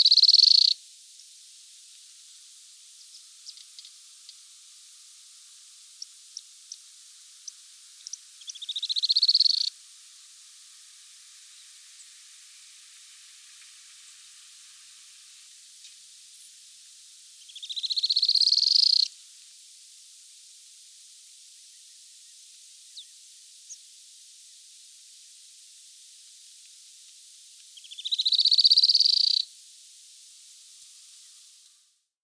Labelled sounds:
Puna Canastero (Asthenes sclateri)
- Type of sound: song